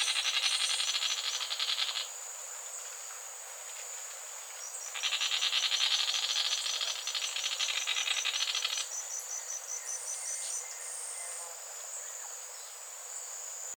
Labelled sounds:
White-bellied Spinetail (Mazaria propinqua)
- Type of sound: call?